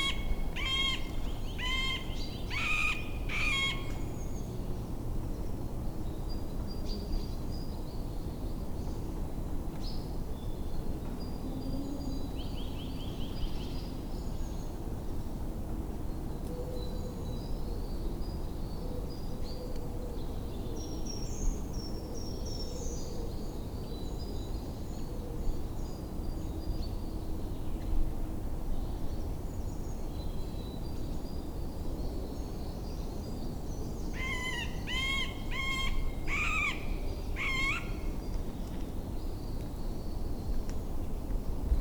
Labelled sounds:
Middle Spotted Woodpecker (Dendrocoptes medius)
- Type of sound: song